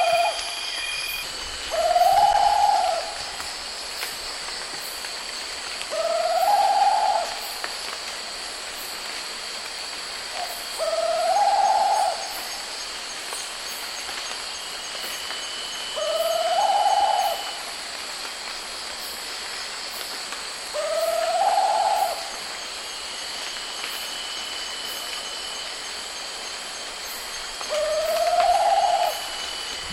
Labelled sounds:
Large Frogmouth (Batrachostomus auritus)
- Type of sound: song